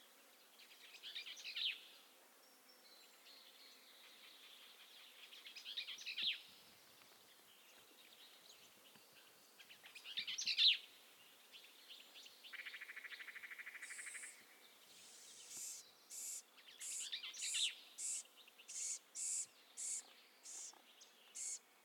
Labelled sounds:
Bell's Vireo (Vireo bellii)
- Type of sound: song
- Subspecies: arizonae
- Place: Bill Williams River NWR, Arizona, United States
- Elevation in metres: 150
- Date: 2014-04-21 06:15